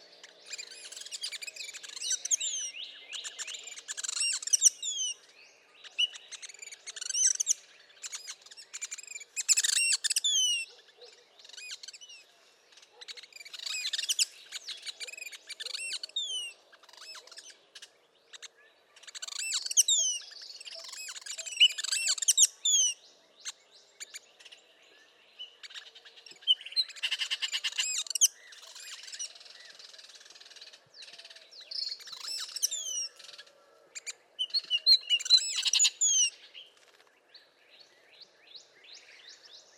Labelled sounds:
Rose-throated Becard (Pachyramphus aglaiae)
- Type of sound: call